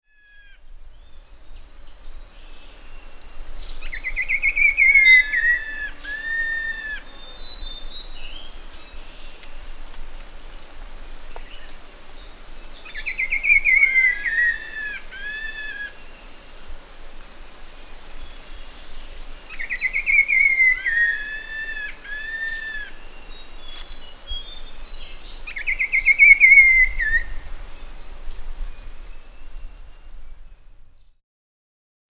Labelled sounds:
Black-crowned Barwing (Actinodura sodangorum)
- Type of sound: song
- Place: Lo Xo pass, Vietnam
- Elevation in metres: 1600